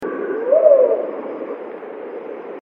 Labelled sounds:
African Wood Owl (Strix woodfordii)
- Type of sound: call
- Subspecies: nigricantior
- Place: Taita Hills, Chawia Forest, Kenya
- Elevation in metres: 1600
- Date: 2009-06-26